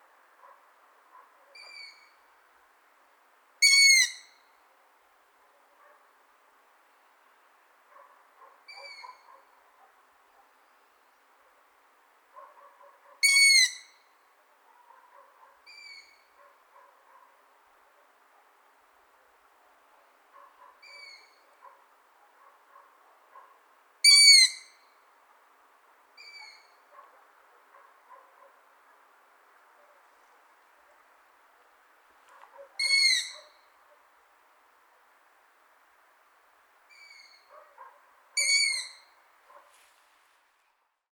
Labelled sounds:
Long-eared Owl (Asio otus)
- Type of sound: begging call